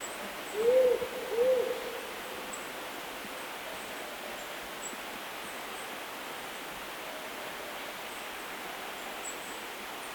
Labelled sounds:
Powerful Owl (Ninox strenua)
- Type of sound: call
- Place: Royal National Park, New South Wales, Australia
- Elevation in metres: 40
- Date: 2017-07-08 07:00
- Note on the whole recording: I assume this is a female but not overly confident. Bird called for a while with brief breaks from opposite ridge which was separated by cascading water which can also be heard. A distant Southern Boobook can be heard also